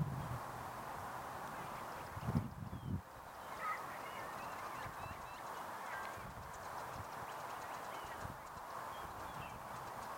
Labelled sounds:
Cooper's Hawk (Accipiter cooperii)
- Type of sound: call